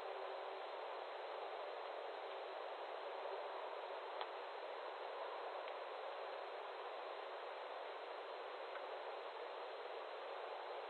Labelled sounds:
Tawny Owl (Strix aluco)
- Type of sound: song